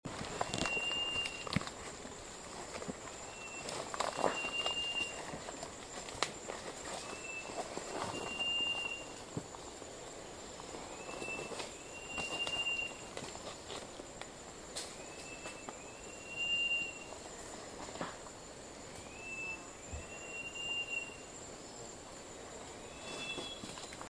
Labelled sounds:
Crossley's Vanga (Mystacornis crossleyi)
- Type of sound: call
- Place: Chez Aroll, Masoala NP, Madagascar
- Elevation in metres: 200
- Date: 2013-11-09 17:30